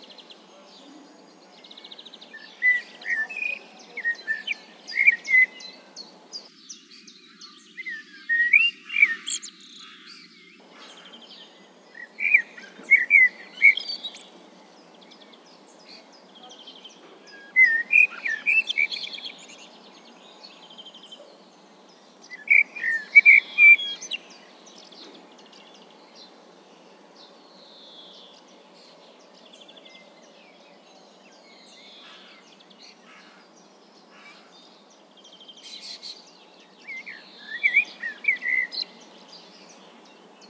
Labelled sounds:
Common Blackbird (Turdus merula)
- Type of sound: song